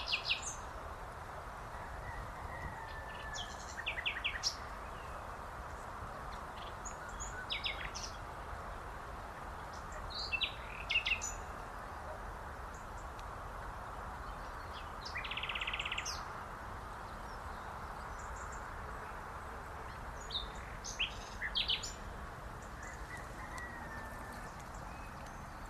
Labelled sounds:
Common Nightingale (Luscinia megarhynchos)
- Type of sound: song